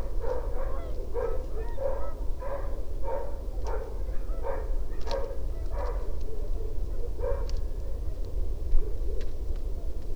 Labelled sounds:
Whooper Swan (Cygnus cygnus)
- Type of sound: call